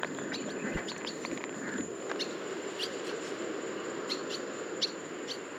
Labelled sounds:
Striated Swallow (Cecropis striolata)
- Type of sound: call
- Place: Dawu Township, Taiwan
- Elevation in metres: 60
- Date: 2021-03-29 17:00